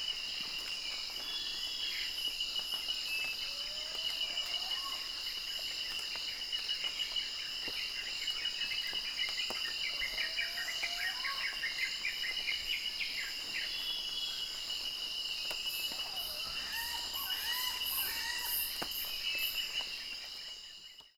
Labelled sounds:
White-crested Hornbill (Horizocerus albocristatus)
- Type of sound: song